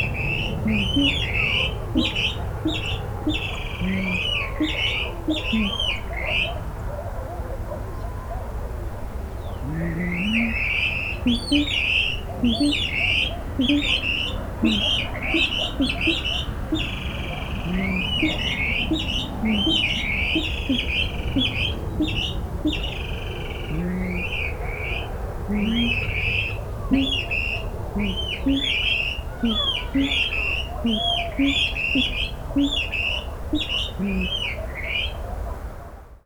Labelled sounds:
Plumbeous Rail (Pardirallus sanguinolentus)